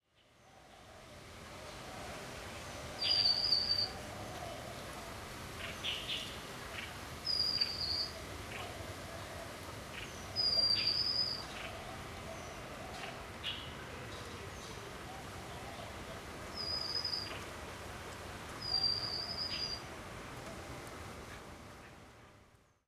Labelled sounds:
White-capped Redstart (Phoenicurus leucocephalus)
- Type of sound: song
- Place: Jinhongyuan, Shanghai, China
- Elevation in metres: 10
- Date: 2023-12-14 11:34